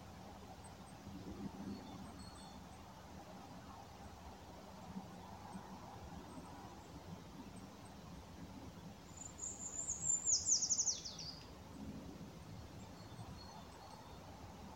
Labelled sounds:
Eurasian Treecreeper (Certhia familiaris)
- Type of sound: song